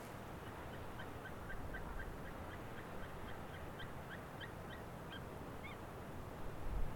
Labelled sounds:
White-tailed Eagle (Haliaeetus albicilla)
- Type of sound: call
- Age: adult
- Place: Isle of Rum, Scotland, United Kingdom
- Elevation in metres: 100
- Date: 2021-03-17 10:35